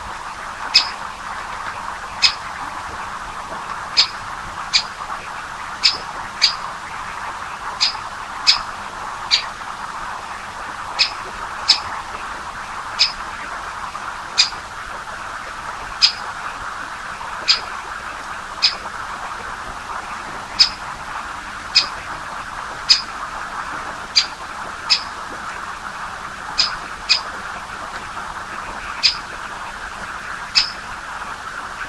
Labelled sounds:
Great Spotted Woodpecker (Dendrocopos major)
- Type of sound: call